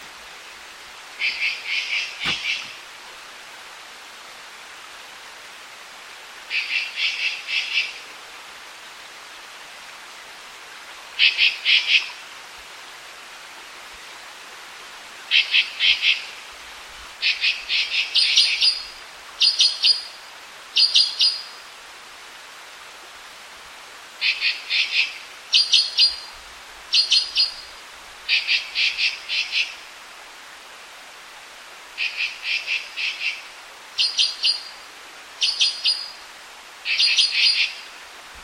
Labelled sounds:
Sri Lanka Blue Magpie (Urocissa ornata)
- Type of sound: call